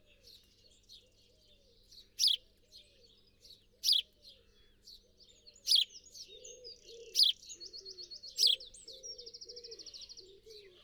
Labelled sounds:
House Sparrow (Passer domesticus)
- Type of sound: call